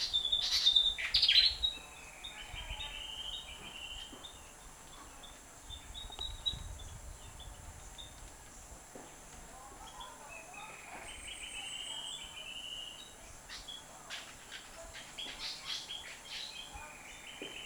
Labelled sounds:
Philippine Pied Fantail (Rhipidura nigritorquis)
- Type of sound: call